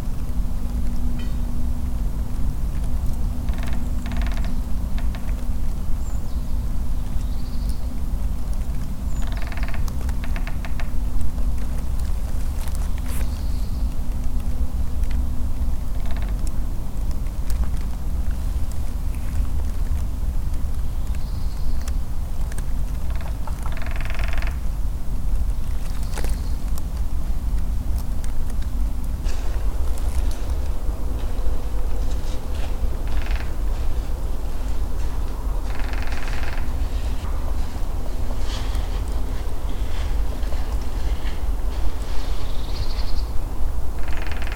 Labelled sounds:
Lesser Spotted Woodpecker (Dryobates minor)
- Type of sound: drumming